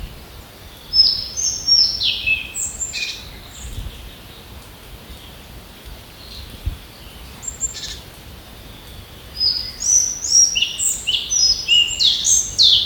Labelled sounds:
Collared Flycatcher (Ficedula albicollis)
- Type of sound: song
- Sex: male
- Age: adult
- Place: Ratkov Dol, Općina Levanjska Varoš, Osijek-Baranja County, Croatia
- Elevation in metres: 360
- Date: 2022-05-04 10:00
- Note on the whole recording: habitat: beech and sessile oak mature forest; singing while foraging in canopy at around 10 metres height